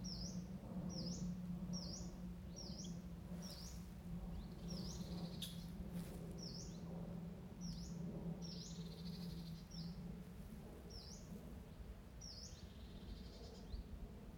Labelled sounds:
Yellow-browed Warbler (Phylloscopus inornatus)
- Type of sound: call